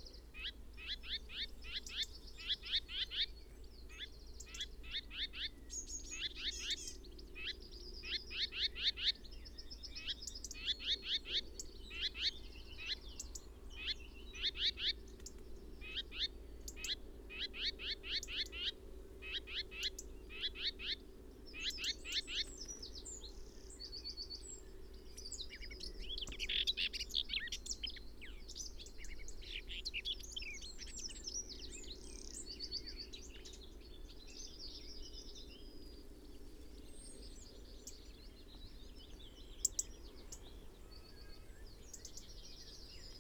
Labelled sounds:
Common Whitethroat (Curruca communis)